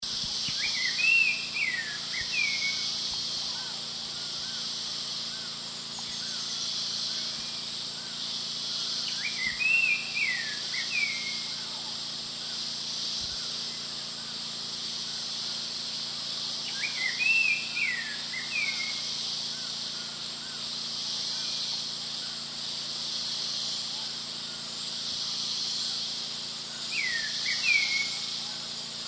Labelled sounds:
Slate-colored Grosbeak (Saltator grossus)
- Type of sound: song
- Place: Refigio Bartola, Rio San Juan, Nicaragua
- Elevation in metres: 90
- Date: 2014-09-20 07:00